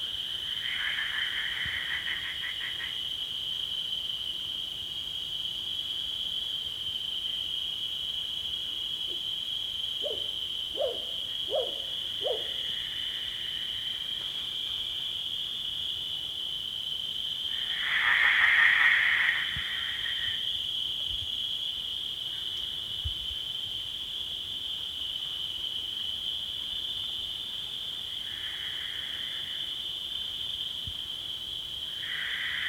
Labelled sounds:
Mottled Owl (Strix virgata)